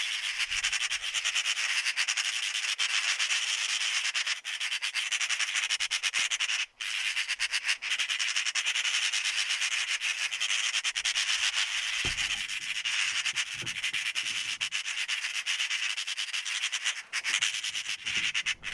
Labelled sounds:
Eurasian Magpie (Pica pica)
- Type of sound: call